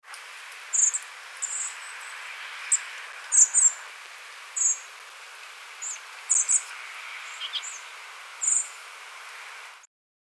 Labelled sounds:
Common Blackbird (Turdus merula)
- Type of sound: call
- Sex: male
- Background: Hawfinch (Coccothraustes coccothraustes)
- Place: Mława (near Mlawa), Mława County, Masovian Voivodeship, Poland
- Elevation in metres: 140
- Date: 2016-11-13 09:30